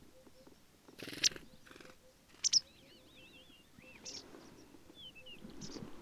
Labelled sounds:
White Wagtail (Motacilla alba)
- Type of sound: flight call
- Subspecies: baicalensis
- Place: Telmen Nuur, Mongolia
- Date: 2013-05-26